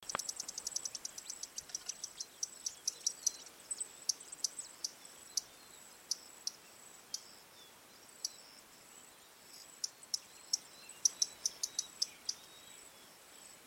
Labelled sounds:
Yellow-crowned Bishop (Euplectes afer)
- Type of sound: song
- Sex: female, male
- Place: Nairobi, Nairobi, Kenya
- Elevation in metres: 1600
- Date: 2015-05-31 15:30
- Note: Male defending a territory next to small dam, with 2 females. One nest seen, with male and female next to it